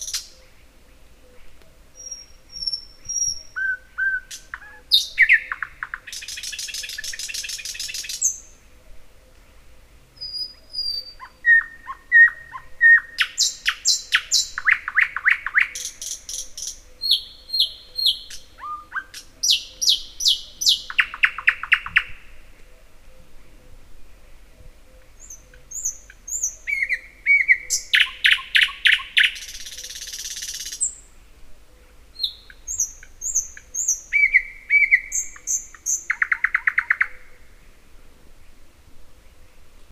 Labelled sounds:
Thrush Nightingale (Luscinia luscinia)
- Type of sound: song